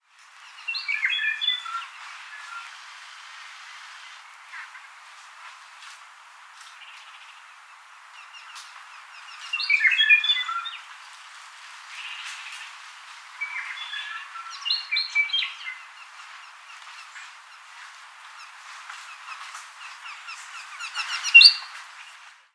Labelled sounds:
Tui (Prosthemadera novaeseelandiae)
- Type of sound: call, song
- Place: Enderby Island, New Zealand
- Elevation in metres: 10
- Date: 2017-11-16 15:55
- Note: Recording equipment: Marantz PMD-661 mkIII / Sennheiser ME 67 Recording modified with Audacity 2.2.0: - normalized (-0.5 dB) - high pass filter (1000 Hz / rolloff 36 dB) - fade in /fade out